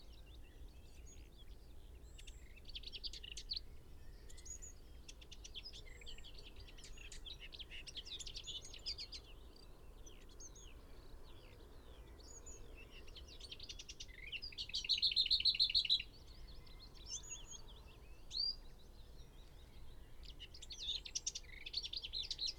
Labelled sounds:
Lesser Whitethroat (Curruca curruca)
- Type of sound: song
- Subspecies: curruca
- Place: Ryedale District, (near West Lutton), North Yorkshire, England, United Kingdom
- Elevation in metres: 100
- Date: 2019-05-01 07:51